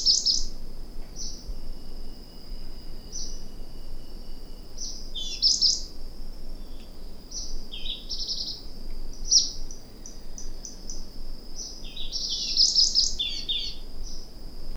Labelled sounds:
Orange-bellied Euphonia (Euphonia xanthogaster)
- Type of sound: song